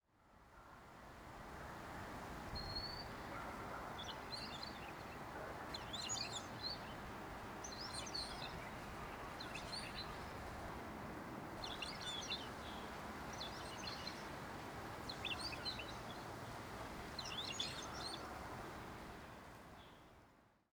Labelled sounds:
White-capped Redstart (Phoenicurus leucocephalus)
- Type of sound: call, song
- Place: Jinhongyuan, Shanghai, China
- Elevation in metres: 10
- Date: 2023-12-14 11:59